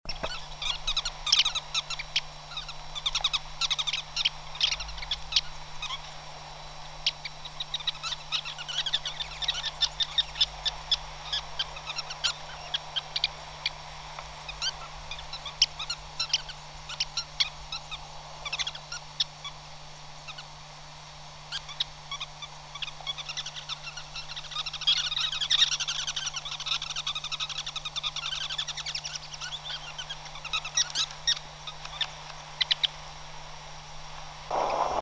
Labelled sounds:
Sociable Weaver (Philetairus socius)
- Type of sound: call, calls at colony
- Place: nr entrance of Spitzkop NP, South Africa
- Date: 2002-11-18 07:00